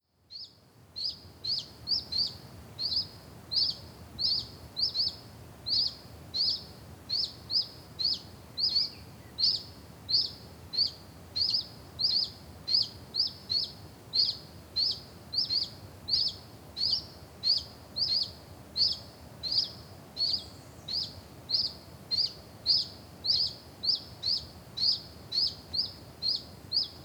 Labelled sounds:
Common Chiffchaff (Phylloscopus collybita)
- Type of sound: alarm call, call
- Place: Naturpark Stromberg-Heuchelberg, Baden-Württemberg, Germany
- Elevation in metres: 300
- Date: 2017-07-11 18:00
- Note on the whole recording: Sweeoo call as alarm. Two Chiffchaffs, presumed pair, both are very excited. I guess I must have been close to nest or fledglings. High-pass filter 75Hz 48 dB. Common Chiffchaff (Phylloscopus collybita) sweeoo calls 2017